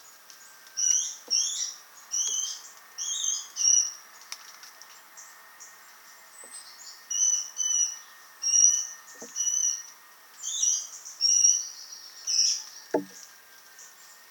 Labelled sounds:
Water Rail (Rallus aquaticus)
- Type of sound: alarm call, call
- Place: Armorique Natural Regional Park (near Ouessant), Finistère, Bretagne, France
- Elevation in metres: 30
- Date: 2021-11-11 08:00